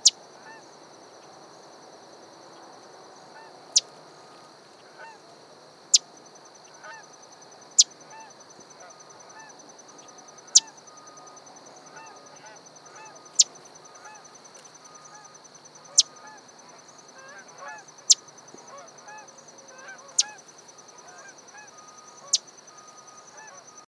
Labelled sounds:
Sedge Wren (Cistothorus stellaris)
- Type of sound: call